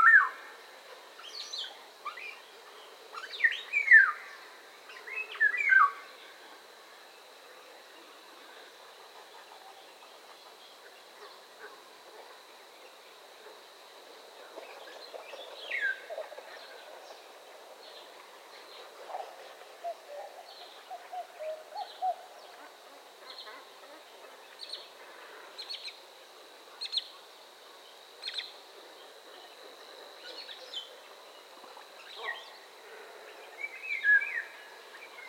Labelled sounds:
Eurasian Golden Oriole (Oriolus oriolus)
- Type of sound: song